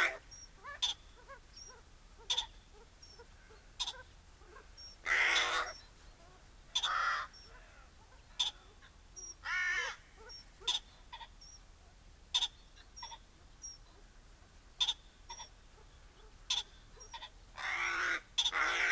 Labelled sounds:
Carrion Crow (Corvus corone)